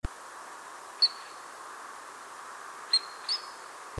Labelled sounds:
Eurasian Coot (Fulica atra)
- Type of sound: flight call
- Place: Maarn, Utrechtse Heuvelrug, Utrecht, Netherlands
- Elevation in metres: 10
- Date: 2018-01-28 02:00